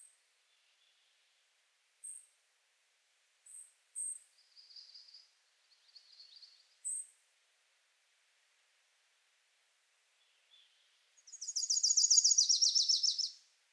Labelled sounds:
Nashville Warbler (Leiothlypis ruficapilla)
- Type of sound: song